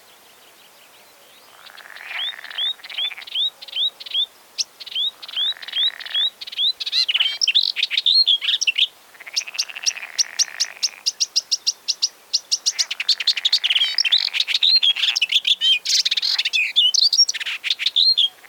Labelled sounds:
Melodious Warbler (Hippolais polyglotta)
- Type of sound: song